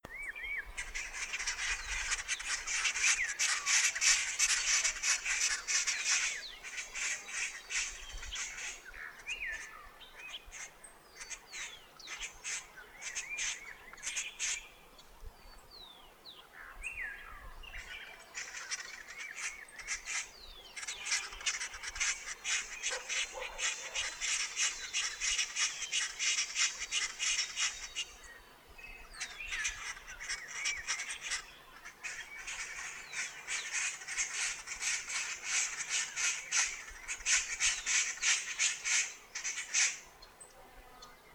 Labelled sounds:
Band-backed Wren (Campylorhynchus zonatus)
- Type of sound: song
- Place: El Astillero, Reserva Comunal, San Bartolomé Milpas Altas, Sacatepequez, Guatemala
- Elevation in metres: 2300
- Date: 2013-04-19 07:30